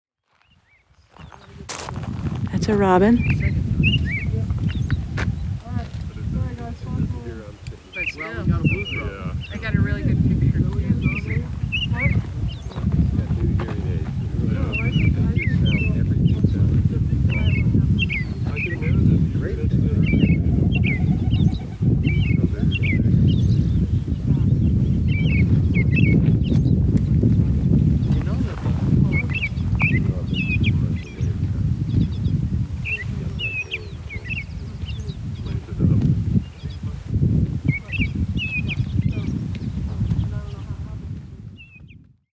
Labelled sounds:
American Robin (Turdus migratorius)
- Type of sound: song
- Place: Nome-Kougarok Road, Nome, Alaska, United States
- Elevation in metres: 100
- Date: 2023-06-03 21:15